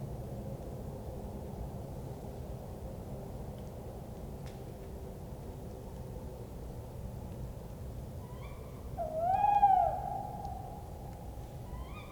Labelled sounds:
Tawny Owl (Strix aluco)